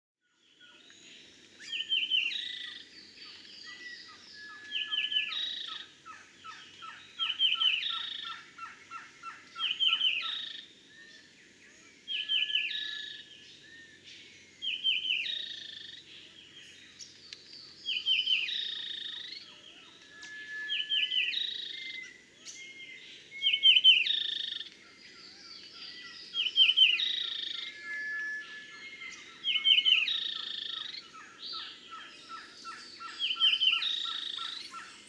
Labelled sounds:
Ashy-headed Greenlet (Hylophilus pectoralis)
- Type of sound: song
- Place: AM Suriname Peperpot, Commewijne
- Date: 2007-03-14